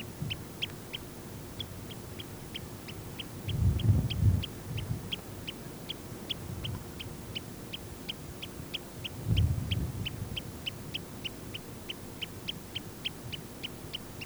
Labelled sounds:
Cordilleran Canastero (Asthenes modesta)
- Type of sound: call